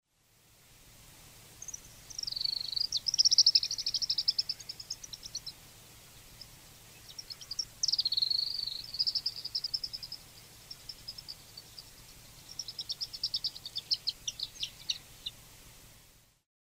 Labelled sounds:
Buff-winged Cinclodes (Cinclodes fuscus)
- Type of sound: song
- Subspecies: fuscus
- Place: Argentina Estancia 25 de Mayo (La Seccion), El Calafate, Santa Cruz ca., Argentina
- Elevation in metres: 500
- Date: 2008-12-20